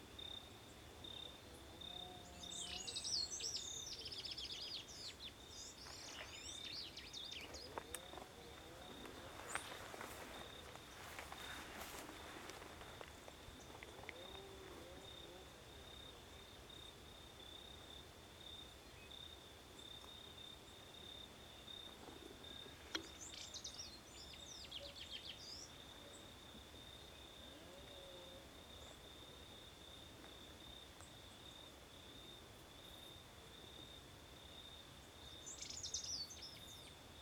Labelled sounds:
Yellow-breasted Brushfinch (Atlapetes latinuchus)
- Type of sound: song
- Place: Reserva La Guapante, Colombia
- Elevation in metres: 2200
- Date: 2017-10-23 07:00